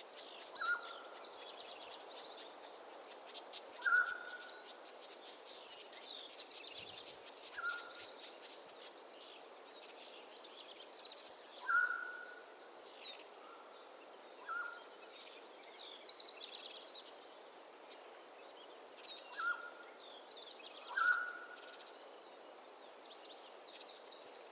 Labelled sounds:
Mountain Quail (Oreortyx pictus)